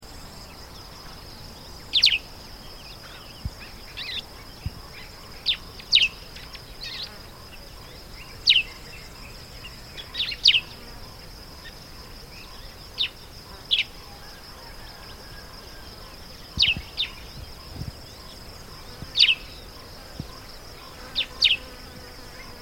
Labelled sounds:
Kenya Sparrow (Passer rufocinctus)
- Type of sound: call
- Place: Nyeri, Kenya
- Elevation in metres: 1700
- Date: 2016-01-25 17:35
- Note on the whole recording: This recording was taken in an uncultivated patch with the Dedan Kimathi University of Technology farm